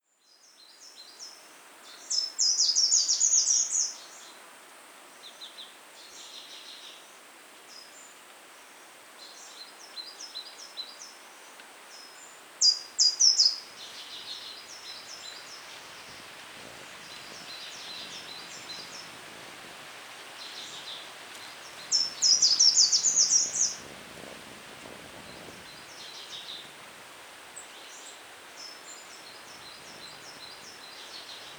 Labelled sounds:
Short-toed Treecreeper (Certhia brachydactyla)
- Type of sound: song
- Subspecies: mauritanica
- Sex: female, male
- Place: Ain Soltane, Ghardimaou, El Tarf, Tunisia
- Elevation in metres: 1000
- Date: 2015-05-15 10:00